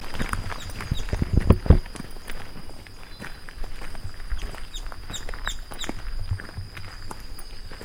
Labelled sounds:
Streak-capped Treehunter (Thripadectes virgaticeps)
- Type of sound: call
- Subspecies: virgaticeps
- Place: Corona de Oro Road, Molleturo, Cuenca, Azuay, Ecuador
- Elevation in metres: 1100
- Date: 2020-02-13 08:25